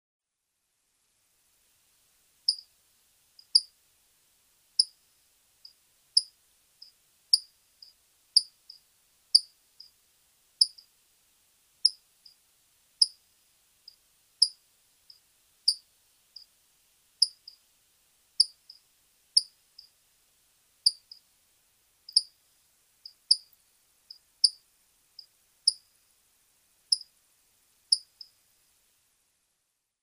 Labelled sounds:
Scissor-tailed Nightjar (Hydropsalis torquata)
- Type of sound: song
- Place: Alrededores puente ondulante (El Cocuyo), Punta del Este, Maldonado, Argentina
- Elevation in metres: 20
- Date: 2005-02-16